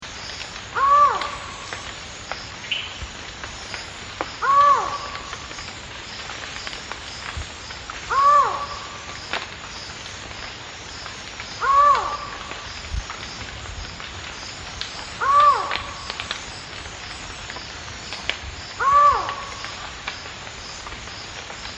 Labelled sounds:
Collared Forest Falcon (Micrastur semitorquatus)
- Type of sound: song
- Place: Tuichi-Hondo, 30 km se of Chalalan; Madidi NP, La Paz, Bolivia
- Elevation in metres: 350
- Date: 2001-03-01 6:11
- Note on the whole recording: Scores for long phrase at end